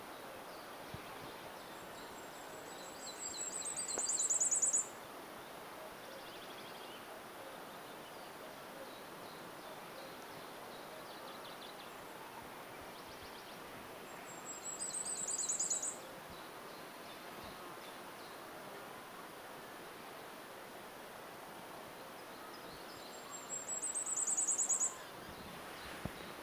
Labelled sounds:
Common Firecrest (Regulus ignicapilla)
- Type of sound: song
- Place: Montmaur, Hautes-Alpes, Provence-Alpes-Côte d'Azur, France
- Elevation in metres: 1400
- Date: 2019-05-31 08:30